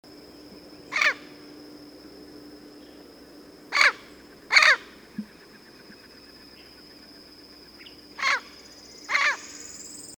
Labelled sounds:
Vinaceous-breasted Amazon (Amazona vinacea)
- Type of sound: flight call
- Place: Santa Catarina; near Urubici, Brazil
- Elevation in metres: 850
- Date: 2002-11-28 08:15
- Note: edge of humid sub-montane forest with much bamboo - fly over by two birds